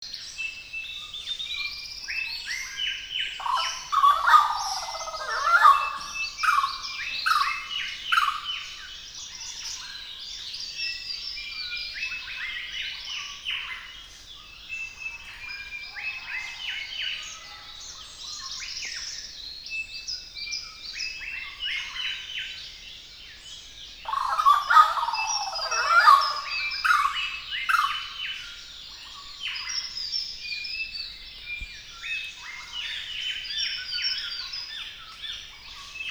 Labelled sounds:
Orange-footed Scrubfowl (Megapodius reinwardt)
- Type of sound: song
- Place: Kingfisher Park, Julatten Atherton Tableland Qld, Australia
- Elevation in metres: 420
- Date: 2011-11-10 05:30